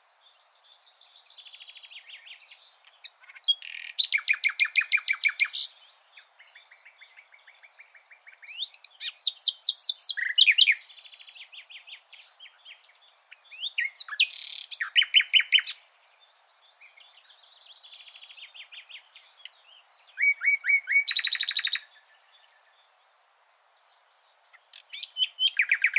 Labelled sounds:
Common Nightingale (Luscinia megarhynchos)
- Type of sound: song